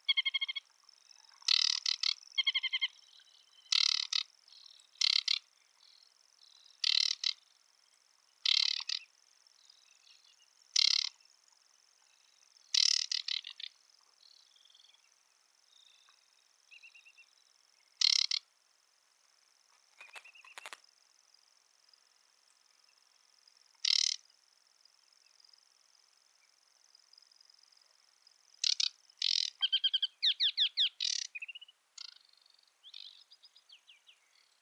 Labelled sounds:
Aquatic Warbler (Acrocephalus paludicola)
- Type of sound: song
- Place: Lawki Swamp, Biebrza NP, Gm. Trzcianne, moniecki, podlaskie, Poland
- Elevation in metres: 100
- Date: 2020-05-09 21:35